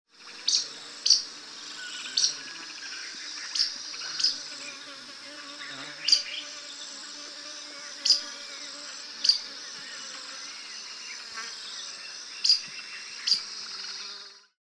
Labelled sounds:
Pied Kingfisher (Ceryle rudis)